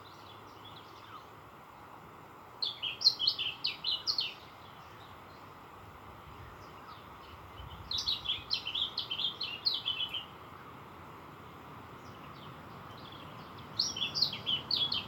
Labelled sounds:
Lemon-bellied Flyrobin (Microeca flavigaster)
- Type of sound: dawn song